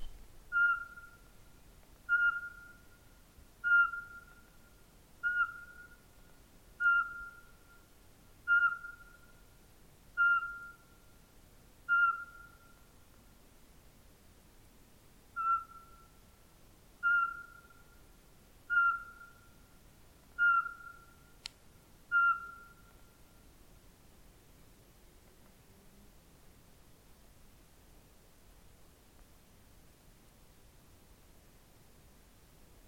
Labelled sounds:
Eurasian Pygmy Owl (Glaucidium passerinum)
- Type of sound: song